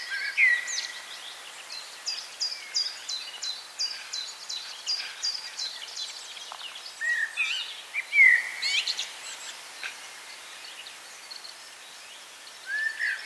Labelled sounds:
Common Blackbird (Turdus merula)
- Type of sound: song